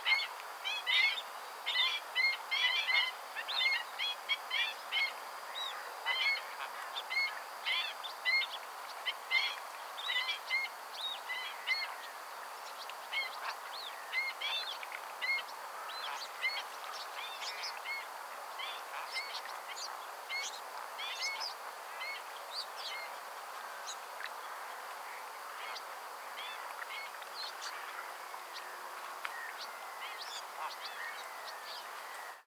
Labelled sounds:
Black-winged Stilt (Himantopus himantopus)
- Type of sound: flight call